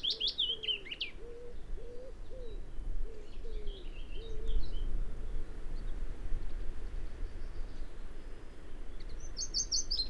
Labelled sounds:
Willow Warbler (Phylloscopus trochilus)
- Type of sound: song